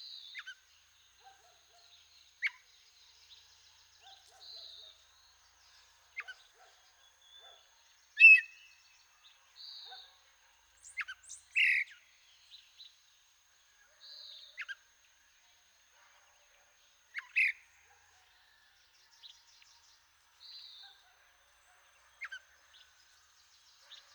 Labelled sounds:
Blue Mockingbird (Melanotis caerulescens)